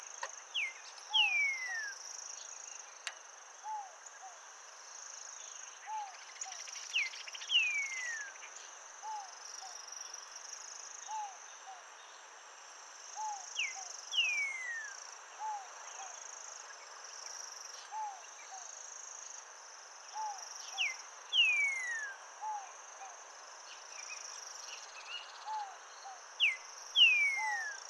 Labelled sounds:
Cinnamon-bellied Saltator (Saltator grandis)
- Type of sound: song
- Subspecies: grandis
- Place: ASHRAM PUERTO ESCONDIDO, El Tomatal Santa María Colotepec, Oaxaca, Mexico
- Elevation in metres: 10
- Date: 2022-08-11 07:28